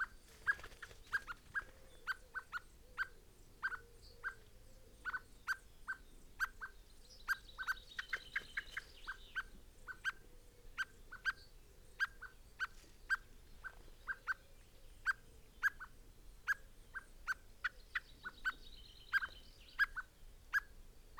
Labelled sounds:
Common Blackbird (Turdus merula)